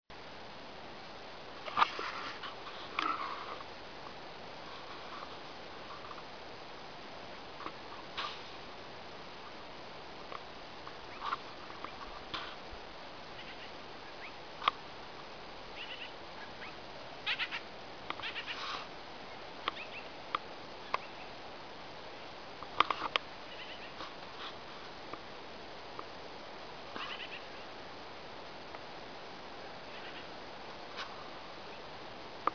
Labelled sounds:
White-winged Grosbeak (Mycerobas carnipes)
- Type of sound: alarm call, flight call
- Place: Lianhuashan, Ganan, Gansu, China
- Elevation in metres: 2900
- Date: 2012-09-12 14:00